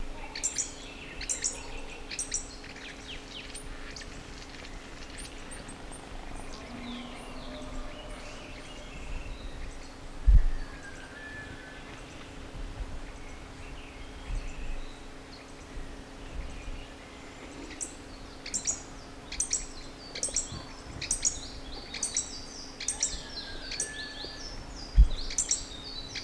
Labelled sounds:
Lesser Violetear (Colibri cyanotus)
- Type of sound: song
- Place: La Colorada, Arcabuco, Boyacá, Colombia
- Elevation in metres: 2720